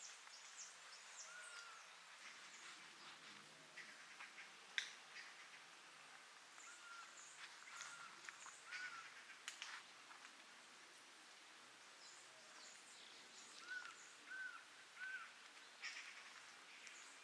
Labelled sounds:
Black-throated Trogon (Trogon rufus)
- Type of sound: song
- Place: Colosó, Sucre, Colombia
- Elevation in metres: 130
- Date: 2017-02-18 12:00
- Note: Calling from unseen perch in gallery forest along Arroyo de Colosó. Recording edited for clarity